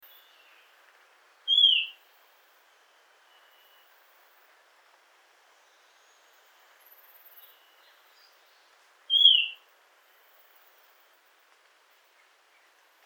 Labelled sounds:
Ochre-fronted Antpitta (Grallaricula ochraceifrons)
- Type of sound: song
- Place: ACP Abra Patricia-Alto Nieva, San Martín, Peru
- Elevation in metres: 1950
- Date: 2010-01-03 06:00